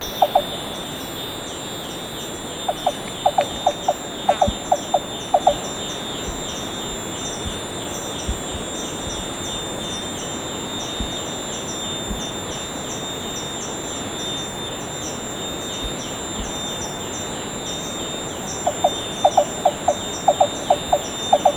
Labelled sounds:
Black-banded Barbet (Psilopogon javensis)
- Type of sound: song
- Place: Carita, West Java, Indonesia
- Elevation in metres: 240
- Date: 1996-03-31